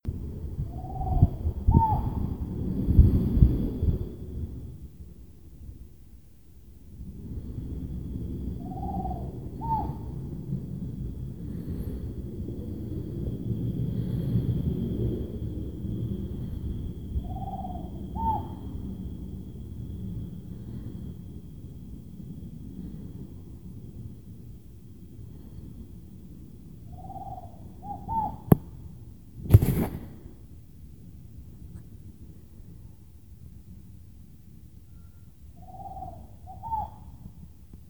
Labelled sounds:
Tropical Screech Owl (Megascops choliba)
- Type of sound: call
- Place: Heredia, Costa Rica
- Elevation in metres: 1750
- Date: 2016-03-06 21:30